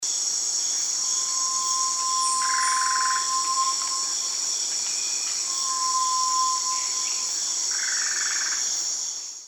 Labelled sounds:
White-throated Tinamou (Tinamus guttatus)
- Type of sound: song
- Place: Parque Nacional da Amazônia, Brazil
- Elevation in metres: 50
- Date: 2000-11-24 7:56